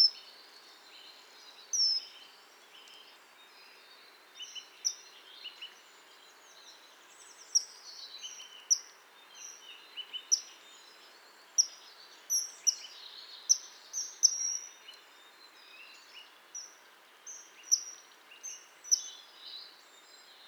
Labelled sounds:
Common Kingfisher (Alcedo atthis)
- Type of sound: song